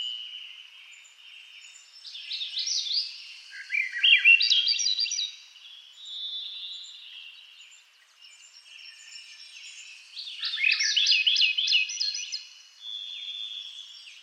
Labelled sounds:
Swainson's Thrush (Catharus ustulatus)
- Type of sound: song